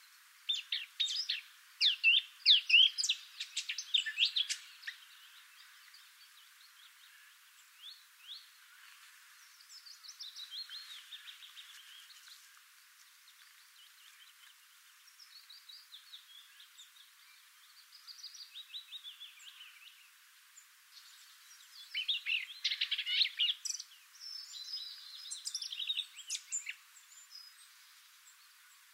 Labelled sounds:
Eurasian Blackcap (Sylvia atricapilla)
- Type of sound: song